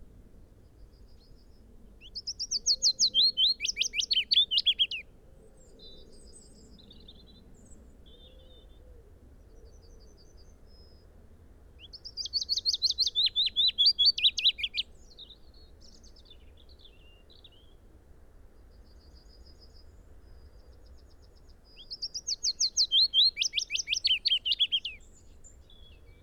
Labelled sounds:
Willow Warbler (Phylloscopus trochilus)
- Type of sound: song